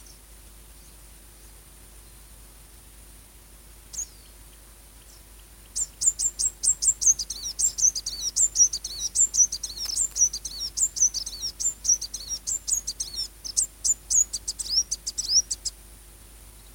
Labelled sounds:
Purple-rumped Sunbird (Leptocoma zeylonica)